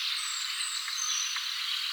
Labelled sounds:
Usambara Weaver (Ploceus nicolli)
- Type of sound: call
- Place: Vikongwa camp and general area, Ndundulu, Udzungwa Mts, Tanzania
- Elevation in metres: 1385
- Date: 2018-11-02 08:13
- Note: Volume increase and high pass filter applied using Audacity. Still like tanzanian weaver as name instead of Usambara weaver